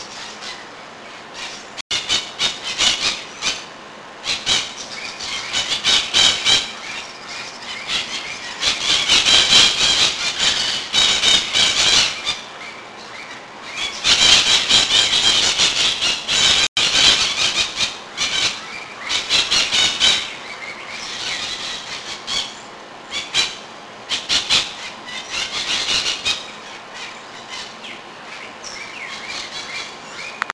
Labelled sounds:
White-eyed Parakeet (Psittacara leucophthalmus)